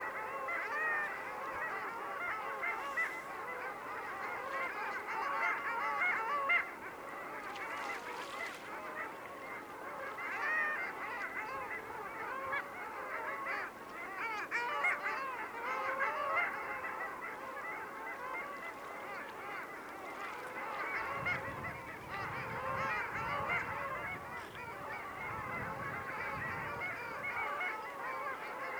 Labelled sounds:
Long-tailed Duck (Clangula hyemalis)
- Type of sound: call
- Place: Gdańsk, Gdańsk, Pomeranian Voivodeship, Poland
- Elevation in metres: 0
- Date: 2023-01-30 14:10
- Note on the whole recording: Mouth of Vistula river. Flock of least 200 birds calling from the water. No edit